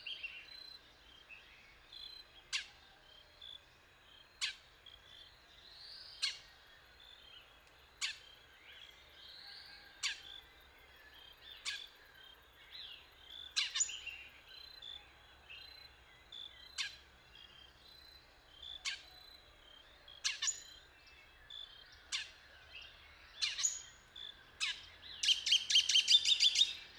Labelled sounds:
White-throated Towhee (Melozone albicollis)
- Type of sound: dawn song